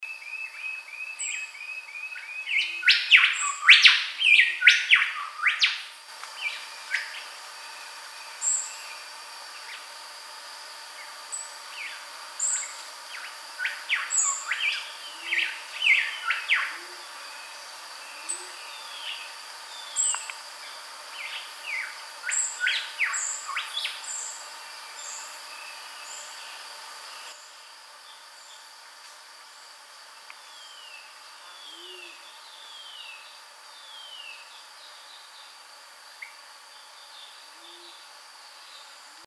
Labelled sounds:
Oriole Whistler (Pachycephala orioloides)
- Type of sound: song
- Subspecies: cinnamomea
- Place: Chupukama Ridge Guadalcanal 1320m, Solomon Islands
- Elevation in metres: 1300
- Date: 2015-09-15 09:14